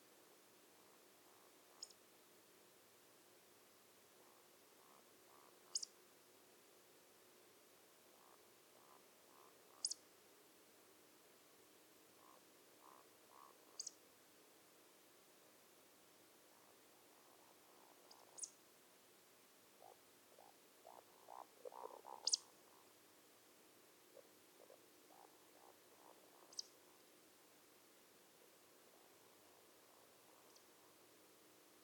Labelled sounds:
Eurasian Woodcock (Scolopax rusticola)
- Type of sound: nocturnal flight call
- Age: adult
- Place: Bottlehill, County Cork, Ireland
- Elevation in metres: 260
- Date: 2020-06-01 04:00